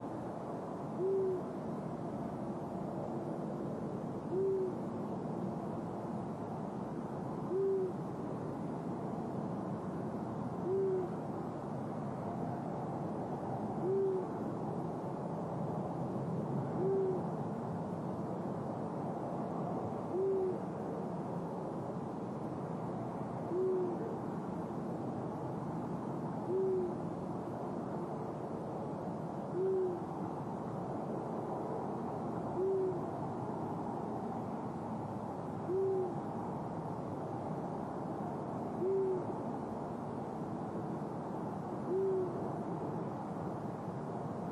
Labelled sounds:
Long-eared Owl (Asio otus)
- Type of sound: song
- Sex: male
- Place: Přehýšov, Plzeň-sever, Plzeňský kraj, Czech Republic
- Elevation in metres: 380
- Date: 2024-03-10 20:30